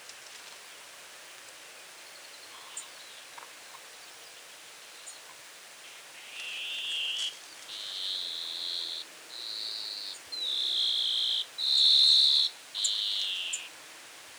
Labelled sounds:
Plain-colored Seedeater (Catamenia inornata)
- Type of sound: song